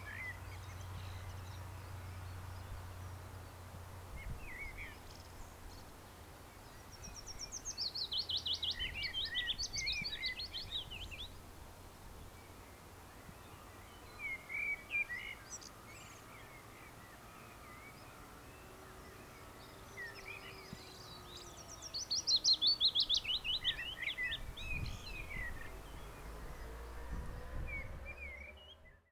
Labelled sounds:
Willow Warbler (Phylloscopus trochilus)
- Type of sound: song